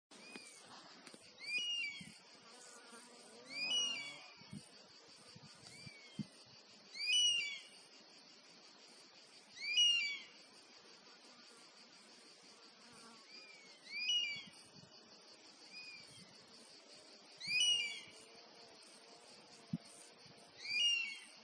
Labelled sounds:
European Honey Buzzard (Pernis apivorus)
- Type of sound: flight call
- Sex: male
- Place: Verona, Provincia di Verona, Veneto, Italy
- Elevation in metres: 380
- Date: 2020-08-12 09:30